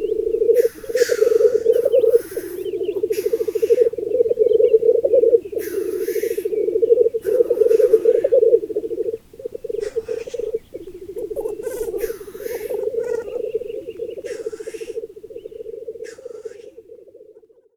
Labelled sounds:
Black Grouse (Lyrurus tetrix)
- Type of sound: song